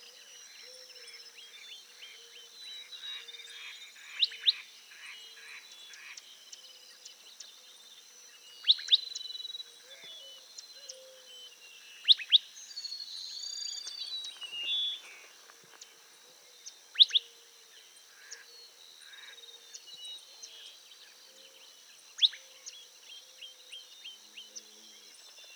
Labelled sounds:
Curve-billed Thrasher (Toxostoma curvirostre)
- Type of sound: call